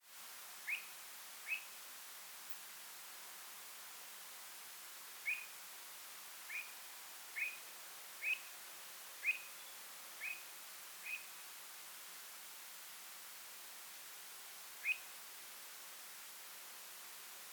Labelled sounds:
Pied Avocet (Recurvirostra avosetta)
- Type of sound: flight call
- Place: Amersfoort, Amersfoort, Utrecht, Netherlands
- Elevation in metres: 30
- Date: 2019-08-01 01:26
- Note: during nogmic, night recording in garden